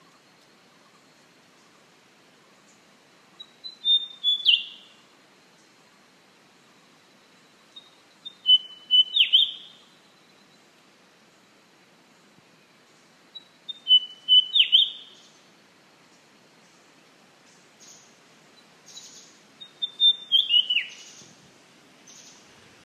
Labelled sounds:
Grey-bellied Tesia (Tesia cyaniventer)
- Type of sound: song